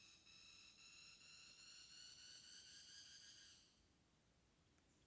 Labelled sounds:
Fire-tufted Barbet (Psilopogon pyrolophus)
- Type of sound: song
- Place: Kayu Aro, Kerinci Regency, Jambi, Indonesia
- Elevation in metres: 2200
- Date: 2015-08-20 16:35